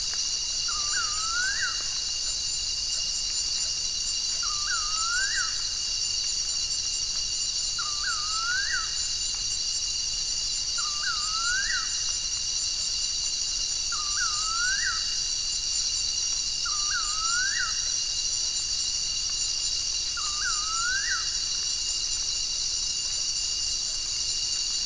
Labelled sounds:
Silky-tailed Nightjar (Antrostomus sericocaudatus)
- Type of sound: song
- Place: Carajás, Aguas Claras area, Pará, Brazil
- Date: 2005-01-20 18:30
- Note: ID certainty 100%. (Archiv. tape 357 side A track 9 seq. B)